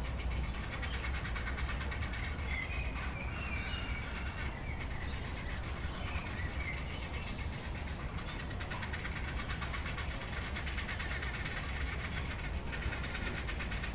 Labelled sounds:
Grey Heron (Ardea cinerea)